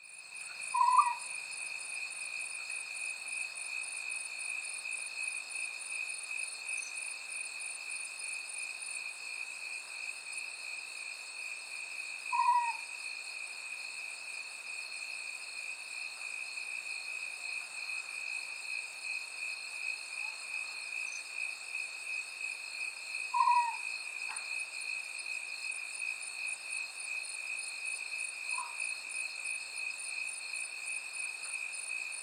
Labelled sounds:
African Scops Owl (Otus senegalensis)
- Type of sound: song
- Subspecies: senegalensis
- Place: Lagune de Somone (Dalaal Diam), Senegal
- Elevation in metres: 0
- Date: 2017-10-09 20:30